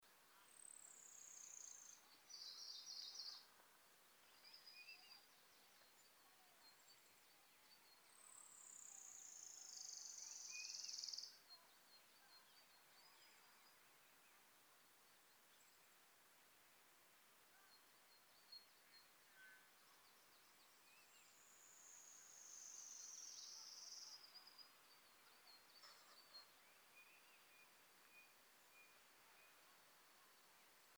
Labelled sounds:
Buff-barred Warbler (Phylloscopus pulcher)
- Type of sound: song
- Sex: male
- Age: adult
- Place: 神农谷, Hubei Province Shen Nongjia NR, China
- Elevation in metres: 2800
- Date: 2023-05-13 09:22